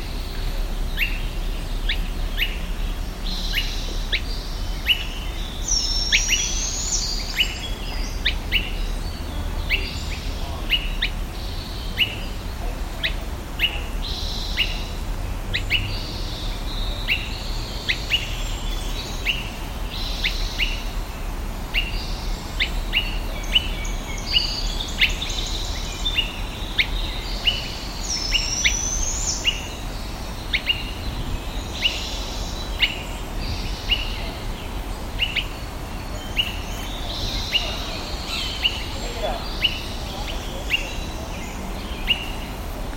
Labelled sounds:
Swainson's Thrush (Catharus ustulatus)
- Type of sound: call